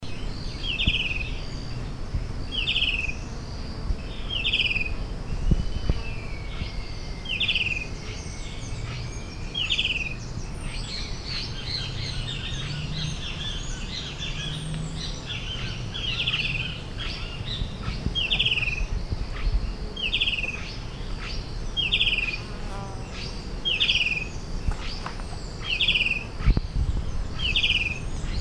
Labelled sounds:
Guianan Tyrannulet (Zimmerius acer)
- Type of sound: song
- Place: Parauapebas, Para, Brazil
- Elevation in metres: 550
- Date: 2011-08-25 11:30